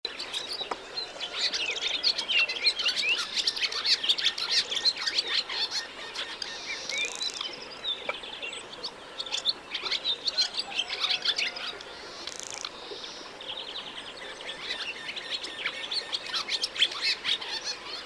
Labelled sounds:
Barn Swallow (Hirundo rustica)
- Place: Sarraquinhos, Montalegre, Vila Real, Portugal
- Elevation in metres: 950
- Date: 2016-05-15 07:30